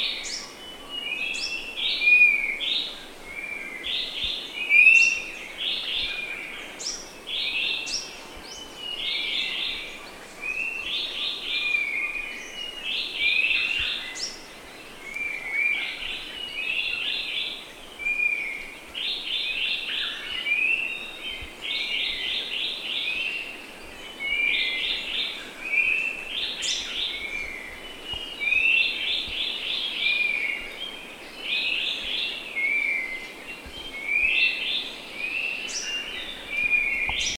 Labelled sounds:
White-chested Alethe (Chamaetylas fuelleborni)
- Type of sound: song